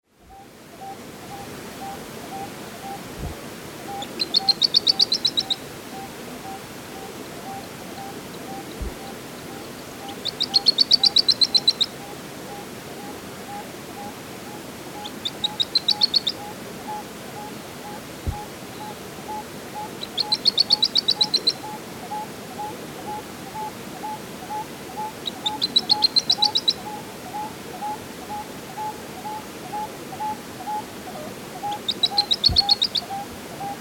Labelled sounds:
Scale-throated Earthcreeper (Upucerthia dumetaria)
- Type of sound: song
- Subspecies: hypoleuca
- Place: La Rioja: near Tres Piedras, Serranías del Famatina, Argentina
- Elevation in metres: 3140
- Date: 2019-11-03 06:09
- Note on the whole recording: Same individual as 506288. Changed to this normal song after giving dawnsong for 8 minutes